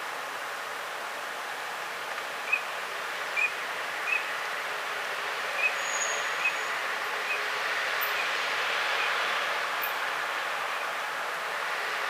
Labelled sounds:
Eurasian Teal (Anas crecca)
- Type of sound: flight call, nocturnal flight call
- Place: Montpellier, Hérault, Occitanie, France
- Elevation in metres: 40
- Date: 2024-04-03 21:42